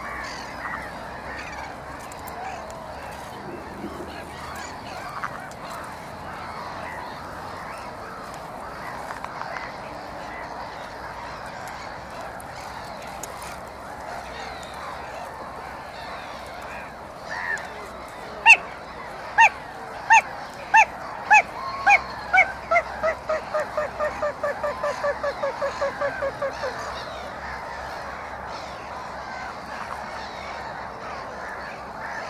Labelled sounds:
Little Crake (Zapornia parva)
- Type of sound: song